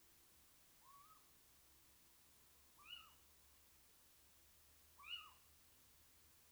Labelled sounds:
Little Owl (Athene noctua)
- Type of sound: alarm call, call
- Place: Ane, Hardenberg, Overijssel, Netherlands
- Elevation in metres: 10
- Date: 2023-02-26 06:05